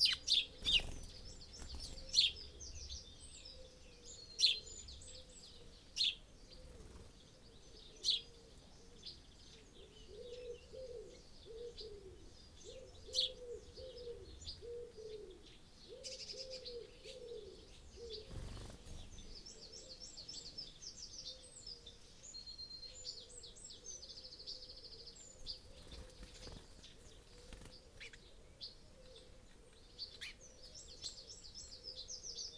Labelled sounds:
House Sparrow (Passer domesticus)
- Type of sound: call